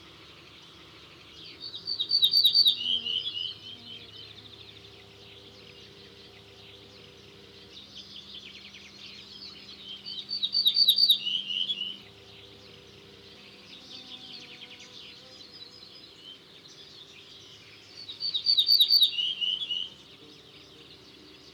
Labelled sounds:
Ortolan Bunting (Emberiza hortulana)
- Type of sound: song
- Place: Jaunmokas, Tumes pagasts, Latvia
- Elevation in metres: 80
- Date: 2007-05-23 05:22